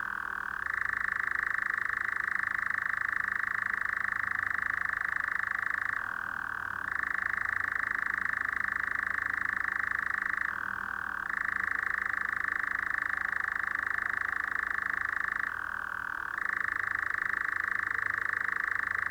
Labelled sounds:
European Nightjar (Caprimulgus europaeus)